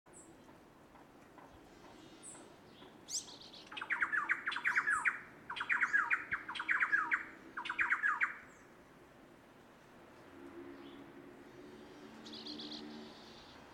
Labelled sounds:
Thrush-like Wren (Campylorhynchus turdinus)
- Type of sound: call
- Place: Foz do Iguaçu, Foz do Iguaçu, Paraná, Brazil
- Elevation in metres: 200
- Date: 2020-05-26 09:17